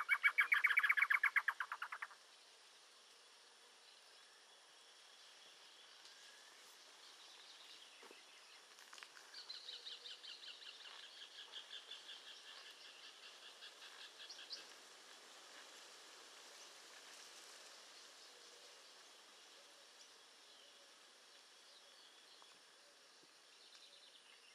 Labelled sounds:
Chotoy Spinetail (Schoeniophylax phryganophilus)